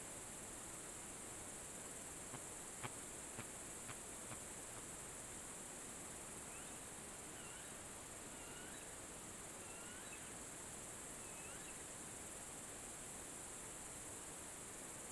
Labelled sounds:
Tawny Owl (Strix aluco)
- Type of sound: call
- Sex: female
- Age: adult
- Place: Dubrava, Brescki rajon, Brest Region, Belarus
- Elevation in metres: 160
- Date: 2022-08-24 01:38